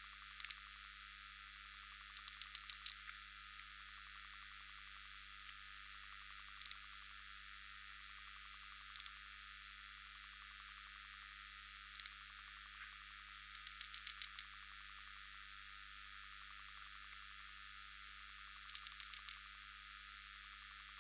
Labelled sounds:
Dodecanese Bright Bush-cricket (Poecilimon deplanatus)
- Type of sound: calling song